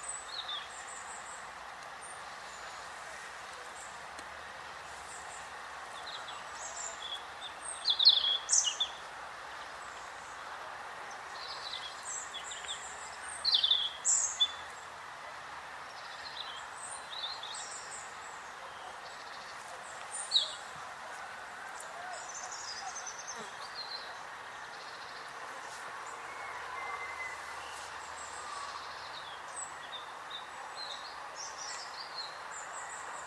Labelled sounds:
European Robin (Erithacus rubecula)